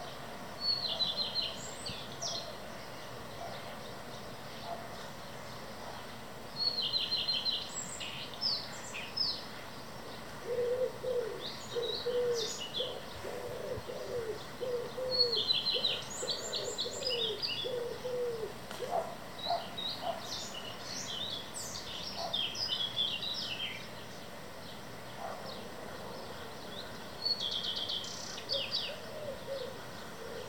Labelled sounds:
Common Redstart (Phoenicurus phoenicurus)
- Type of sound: song